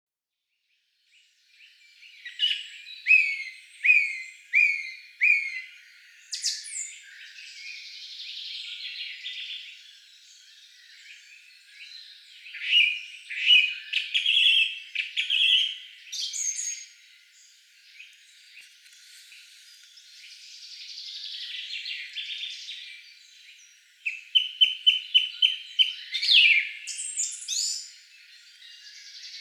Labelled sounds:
Song Thrush (Turdus philomelos)
- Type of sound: song
- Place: Gützkow, Germany
- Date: 2005-06-12
- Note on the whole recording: s avonds/'s nachts. Zanglijster. Een wat korte opname van deze knappe zanger. Op de achtergrond o.a. Boomklever, Merel en Vink. from: "Sprosser bei Gützkow", 2005, Rombout de Wijs. Sinds lang heb ik een zwak voor de zang van de Noordse Nachtegaal, Sprosser in het Duits. Meer nog dan onze gewone Nachtegaal spreekt zijn zang mij aan: voller en lager van klank, wat trager en met karakteristieke ratels aan het eind van elke zangstrofe. Toen ik dan in de gelegenheid was om met een aantal collega's van Natuurmonumenten een bezoek brengen aan het dal van de Peene in voormalig Oost Duitsland, heb ik die kans gegrepen om zijn zang op te nemen. Het bezoek was van 10-14 juni 2005, van alle 4 overnachtingen heb ik een deel gewijd aan het opnemen van geluiden. Naast de zang van ze soort, heb ik ook andere soorten opgenomen, maar op vrijwel alle opnames zijn ook Sprosser te horen. De opnames zijn gemaakt rond onze verblijfplaats in GUtzkow. In de directe omgeving hiervan zijn verschillende voorbeelden aanwezig van voormalige landbouwgebieden, die nu een natuurbestemming hebben gekregen, het doel van het werkbezoek